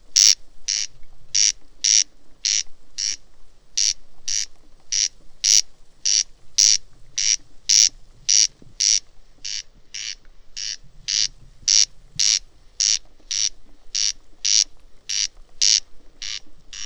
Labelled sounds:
Corn Crake (Crex crex)